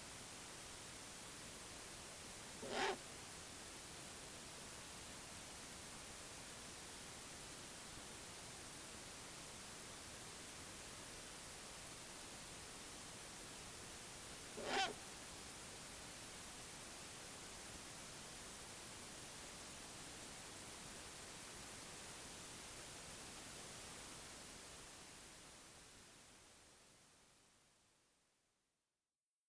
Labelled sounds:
Ural Owl (Strix uralensis)